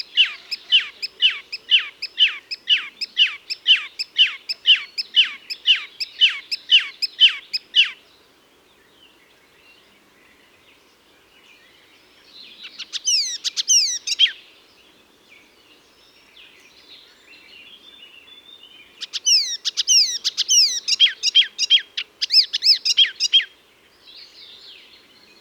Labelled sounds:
Icterine Warbler (Hippolais icterina)
- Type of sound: song